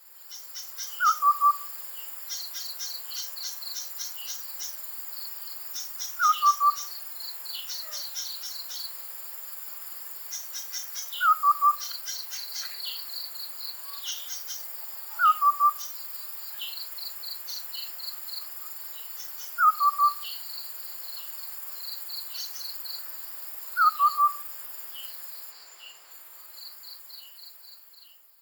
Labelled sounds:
White-browed Scimitar Babbler (Pomatorhinus schisticeps)
- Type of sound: song
- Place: Phou Phanang near Ban Boua, Naxaithong, Vientiane Prefecture, Laos
- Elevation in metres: 300
- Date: 2023-11-03 09:15